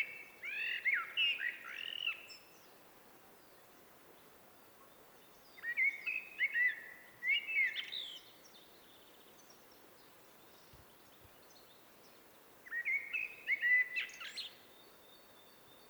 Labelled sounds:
Common Blackbird (Turdus merula)
- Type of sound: song